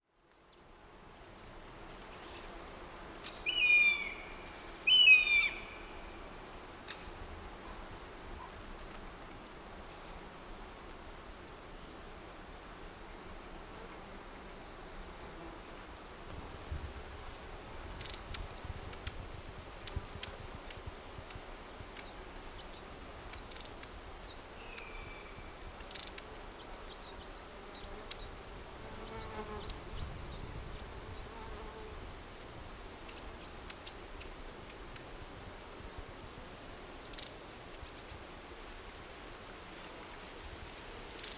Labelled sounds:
Long-tailed Tit (Aegithalos caudatus)
- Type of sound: alarm call, call
- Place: Naturpark Stromberg-Heuchelberg, Baden-Württemberg, Germany
- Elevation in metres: 400
- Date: 2016-08-09 14:00
- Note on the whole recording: Recording starts with calls of a low flying Buzzard and the resulting burst of alarm of Long-tailed tits. After a few seconds the tits commence foraging in stand of young deciduous and coniferous trees